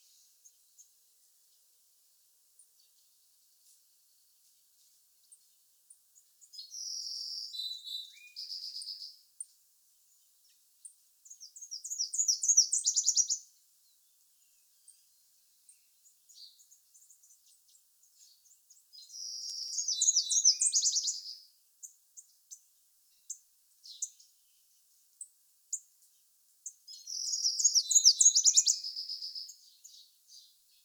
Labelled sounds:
Nashville Warbler (Leiothlypis ruficapilla)